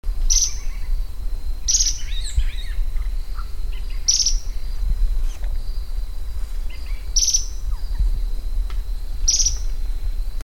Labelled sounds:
Ochre-breasted Foliage-gleaner (Anabacerthia lichtensteini)
- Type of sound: call
- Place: PROCOSARA, PN San Rafael, Paraguay
- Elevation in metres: 300
- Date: 2007-03-18
- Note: 4 notes in very quick succession. 2nd highest pitched